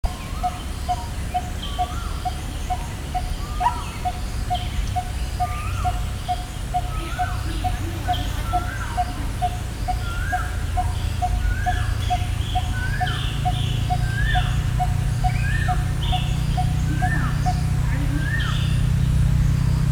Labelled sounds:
Coppersmith Barbet (Psilopogon haemacephalus)
- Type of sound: song
- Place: Ban Maka, Kaeng Krachan, Phetchaburi, Thailand
- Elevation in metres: 130
- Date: 2019-01-07 14:00